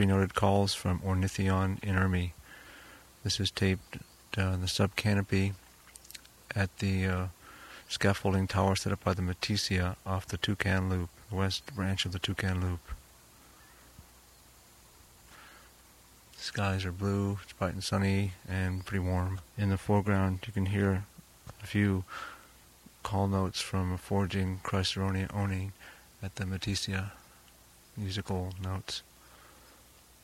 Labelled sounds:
White-lored Tyrannulet (Ornithion inerme)
- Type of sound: song